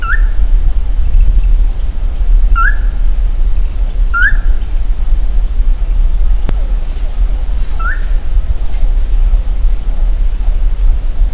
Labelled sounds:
Short-tailed Nighthawk (Lurocalis semitorquatus)
- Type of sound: song
- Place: São Desidério, Bahia, Brazil
- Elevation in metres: 650
- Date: 2019-02-20 18:30